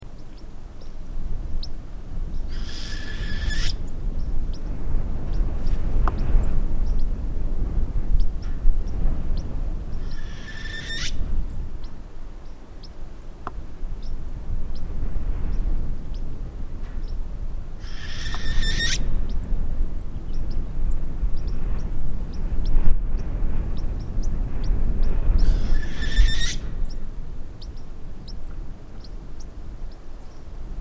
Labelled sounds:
Northern Hawk-Owl (Surnia ulula)
- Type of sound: call
- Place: Dalton Highway, AK, United States
- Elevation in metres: 1000
- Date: 2008-06-13
- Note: screech